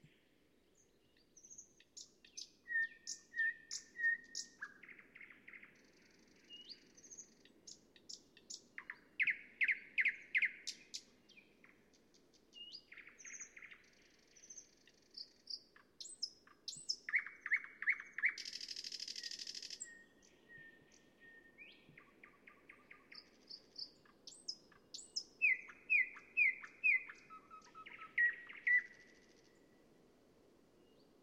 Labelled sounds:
Thrush Nightingale (Luscinia luscinia)
- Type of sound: Song
- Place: Sandemar, Sweden
- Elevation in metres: 15
- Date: 2012-05-22
- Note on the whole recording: Recorded at night